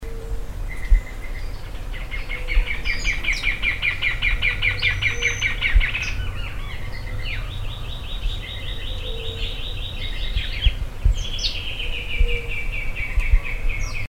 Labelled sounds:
Caribbean Hornero (Furnarius longirostris)
- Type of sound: song
- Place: Parque Nacional Natural Macuira, Colombia
- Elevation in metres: 500
- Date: 2005-07-05 08:00